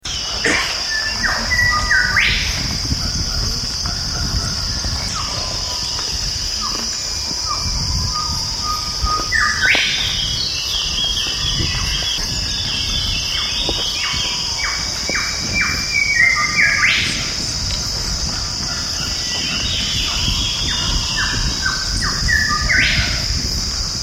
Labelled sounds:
Black-chinned Whistler (Pachycephala mentalis)
- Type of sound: song
- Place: Kali Batu Putih, Halmahera, Indonesia
- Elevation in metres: 90
- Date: 1989-07-15 07:00